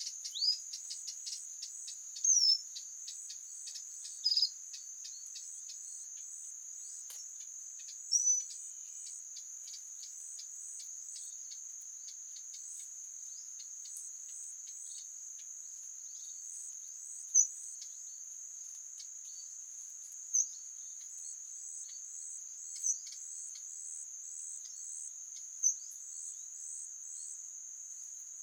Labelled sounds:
Red Avadavat (Amandava amandava)
- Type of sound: subsong
- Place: Nam Kham Nature Reserve, Chiang Saen District, Chiang Rai, Thailand
- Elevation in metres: 360
- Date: 2021-12-26 14:30